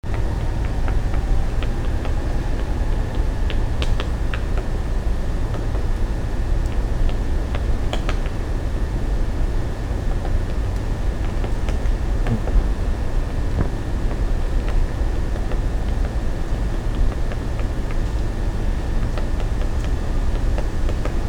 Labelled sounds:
White-backed Woodpecker (Dendrocopos leucotos)
- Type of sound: begging call, drumming
- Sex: male
- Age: juvenile
- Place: Koptevo (near Moskva), Moskva, Moscow, Russian Federation
- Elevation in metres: 170
- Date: 2018-07-18 11:30
- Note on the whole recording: It was a male with two young birds. They were feeding in an old lime tree. The juvenile's begging call is at 0:54